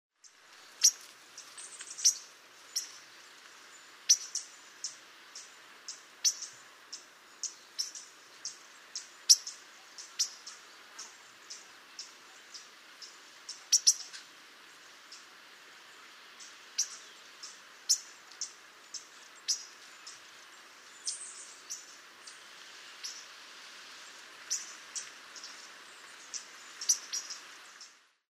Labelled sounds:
Magpie Tanager (Cissopis leverianus)
- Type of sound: call
- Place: Piedra del Amor, Huila, Colombia
- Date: 2021-11-15 11:00